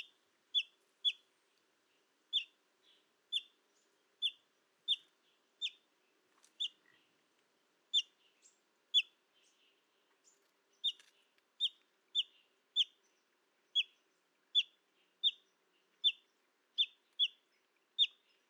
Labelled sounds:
Bianchi's Warbler (Phylloscopus valentini)
- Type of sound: call